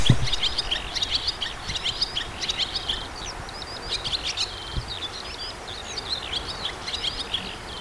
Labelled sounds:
Barn Swallow (Hirundo rustica)
- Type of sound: song
- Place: Gedser Odde, Gedser Point, most southern point of Scandinavia, Denmark
- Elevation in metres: 8
- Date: 2014-05-26 06:35